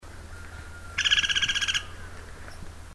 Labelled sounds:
Crimson-mantled Woodpecker (Colaptes rivolii)
- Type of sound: song
- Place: Lago de Tota, Boyacá, Colombia
- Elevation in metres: 3000
- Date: 2015-02-19 08:15